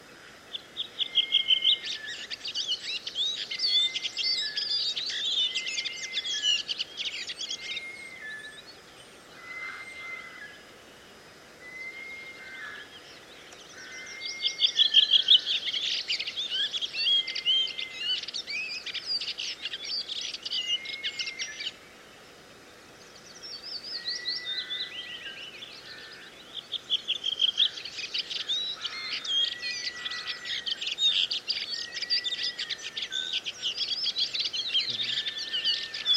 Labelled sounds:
Redwing (Turdus iliacus)
- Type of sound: song
- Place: TISNES, TROMSOE, Norway
- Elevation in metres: 5
- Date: 2013-05-28 06:00
- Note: Telinga PIP Stereo Zoom H4n, same as XC138106 but filtered